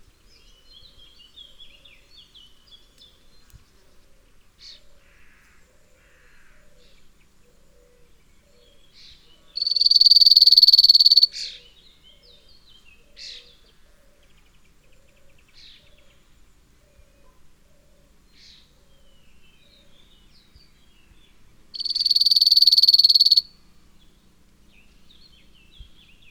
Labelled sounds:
Cirl Bunting (Emberiza cirlus)
- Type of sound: song